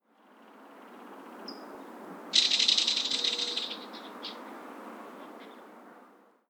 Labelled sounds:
Belted Kingfisher (Megaceryle alcyon)
- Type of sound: call
- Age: adult
- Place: Morro Bay, San Luis Obispo County, California, United States
- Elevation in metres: 10
- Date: 2020-09-26 18:09
- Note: Two birds flying back and forth through eucalyptus trees, near bay and golf course. (iXY Röde cardioid stereo mic, iphone 5s, Röde Rec app)